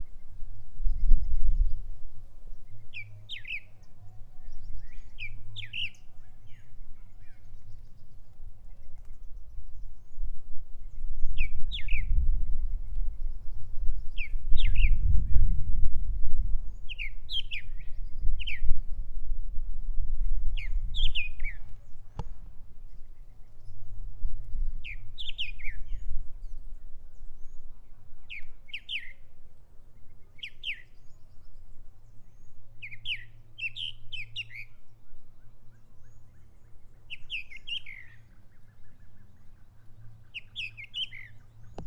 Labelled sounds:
Tropical Mockingbird (Mimus gilvus)
- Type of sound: song
- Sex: male
- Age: adult
- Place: Riohacha, La Guajira, Colombia
- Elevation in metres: 10
- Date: 2023-10-14 10:00
- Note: Hábitat: bosque muy seco tropical Reserva Natural Mouwá